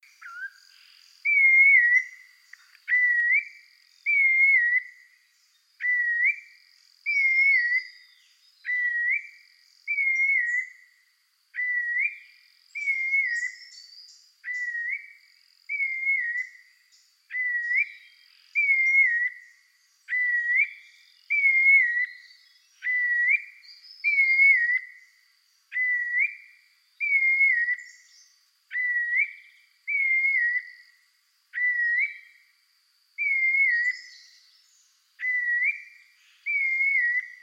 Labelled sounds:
Falcated Wren-Babbler (Ptilocichla falcata)
- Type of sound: song
- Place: Narra, Palawan, Mount Victoria, Philippines
- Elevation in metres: 1345
- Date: 2016-05-13 08:30